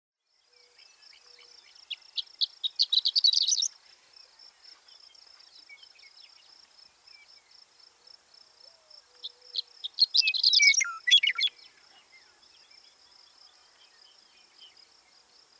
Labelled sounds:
Horned Lark (Eremophila alpestris)
- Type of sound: song
- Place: Grand River NG (near Lodgepole), Perkins County, South Dakota, United States
- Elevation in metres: 800
- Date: 2015-05-26 15:34